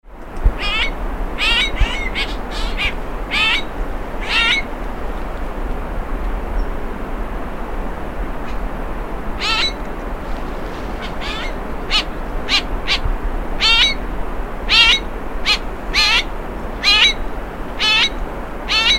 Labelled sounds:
Southern Mountain Cacique (Cacicus chrysonotus)
- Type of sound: call
- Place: Layamani area, Japumayo Valley, Cusco, Peru
- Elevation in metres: 3100
- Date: 2009-06-11 14:35